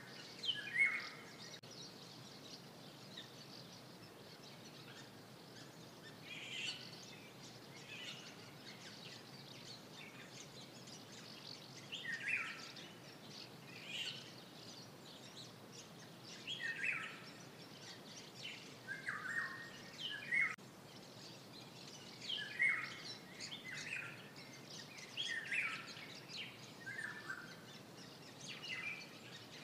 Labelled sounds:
Eurasian Golden Oriole (Oriolus oriolus)